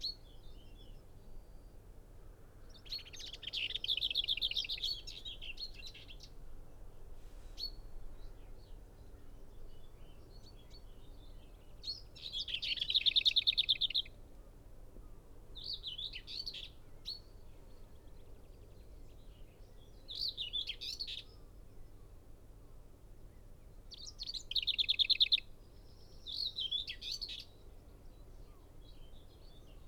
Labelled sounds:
Lesser Whitethroat (Curruca curruca)